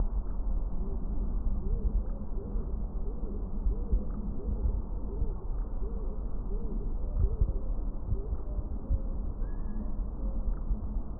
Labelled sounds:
Stock Dove (Columba oenas)
- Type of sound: song
- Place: Lüchow-Dannenberg (near Gartow), Niedersachsen, Germany
- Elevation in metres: 30
- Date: 2016-05-05 05:30